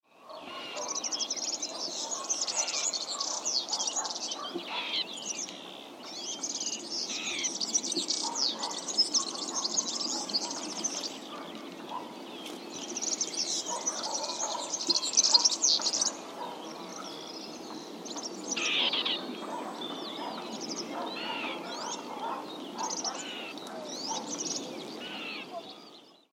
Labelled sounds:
European Serin (Serinus serinus)
- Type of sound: song
- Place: As Cañoteiras, Graña de Umia, Forcarei, Galicia, Spain
- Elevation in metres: 600
- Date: 2022-03-18 17:30